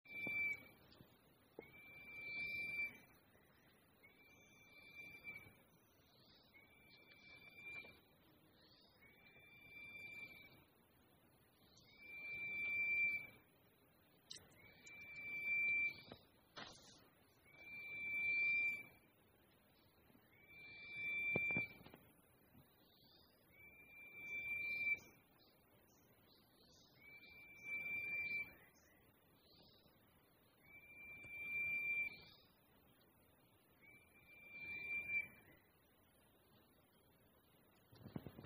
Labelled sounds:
Winifred's Warbler (Scepomycter winifredae)
- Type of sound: song
- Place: Uluguru Mts, nr Bunduki, Morogoro Region, Tanzania
- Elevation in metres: 1400
- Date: 2024-01-31 12:25